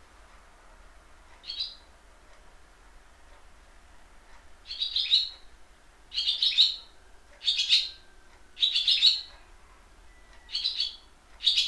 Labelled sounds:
Barn Swallow (Hirundo rustica)